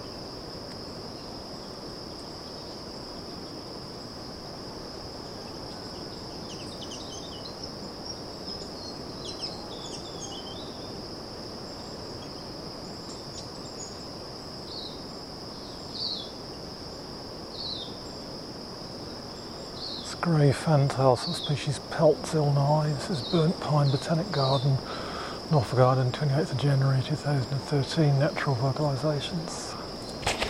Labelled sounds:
Grey Fantail (Rhipidura albiscapa)
- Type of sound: call